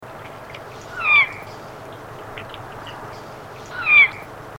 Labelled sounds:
Horned Grebe (Podiceps auritus)
- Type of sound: call
- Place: Achterhaven Zeebrugge (dok), West-Vlaanderen, Belgium
- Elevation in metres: 0
- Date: 2010-10-15